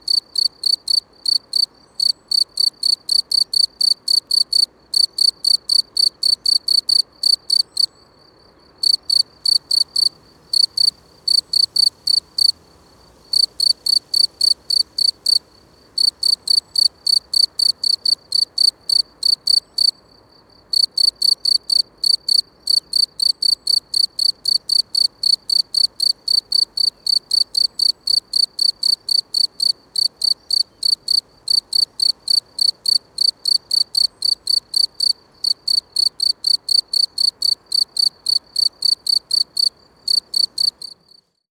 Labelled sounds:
Field Cricket (Gryllus campestris)
- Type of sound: calling song